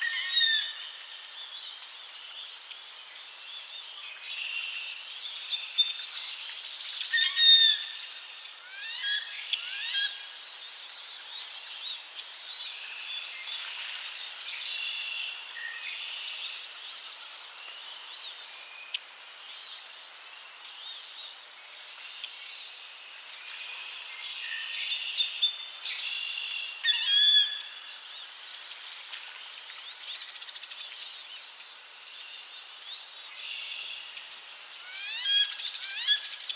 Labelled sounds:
Wood Duck (Aix sponsa)
- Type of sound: call